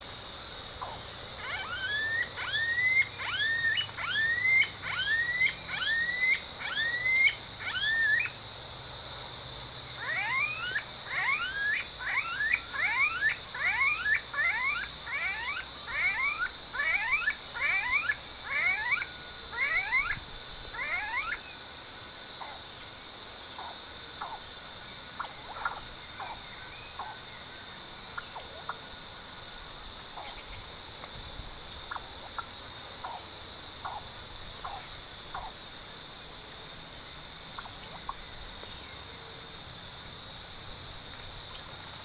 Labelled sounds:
Smooth-billed Ani (Crotophaga ani)
- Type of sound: call, song
- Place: Bolívar, Barinas, Venezuela
- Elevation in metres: 800
- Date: 2011-03-01 12:00